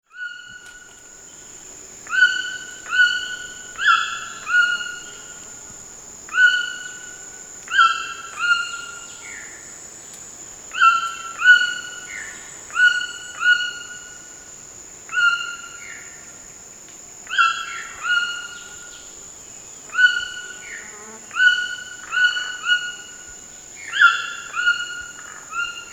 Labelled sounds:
White-throated Toucan (Ramphastos tucanus)
- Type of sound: call
- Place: Papaïchton, Abattis Kottica, French Guiana
- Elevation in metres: 50
- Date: 2011-09-15